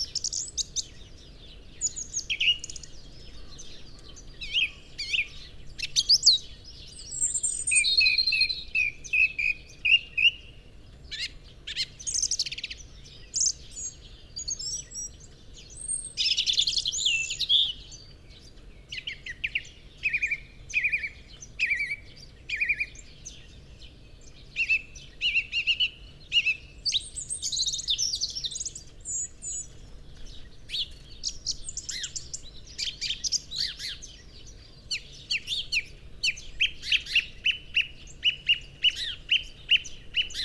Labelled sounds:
Song Thrush (Turdus philomelos)
- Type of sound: song